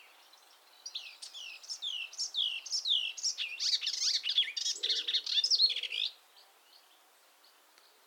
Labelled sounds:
Melodious Warbler (Hippolais polyglotta)
- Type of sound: song
- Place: Arrondissement de Pithiviers (near Ascoux), Loiret, Centre-Val de Loire, France
- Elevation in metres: 110
- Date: 2022-05-27 09:00